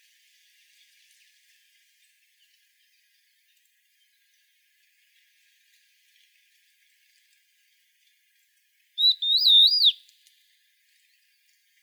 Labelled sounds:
Stripe-backed Antbird (Myrmorchilus strigilatus)
- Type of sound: song